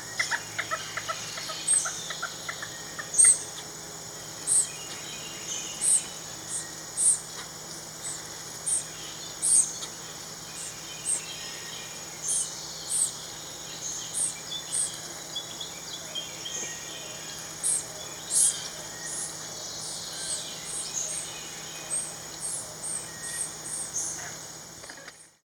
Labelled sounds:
Red-bellied Woodpecker (Melanerpes carolinus)